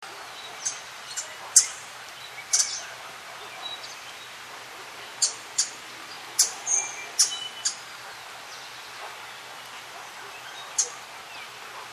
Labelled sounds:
Rufous-tailed Hummingbird (Amazilia tzacatl)
- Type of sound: call
- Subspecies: tzacatl
- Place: San Jose, Costa Rica
- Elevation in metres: 1100
- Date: 2006-07-09 08:45